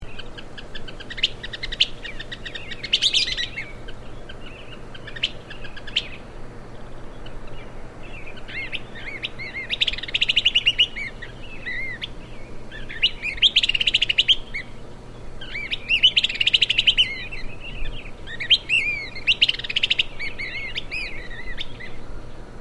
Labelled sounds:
Western Kingbird (Tyrannus verticalis)
- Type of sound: song
- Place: Austin, Lander Cty, Nevada, United States
- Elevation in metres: 1990
- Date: 2012-06-16 04:45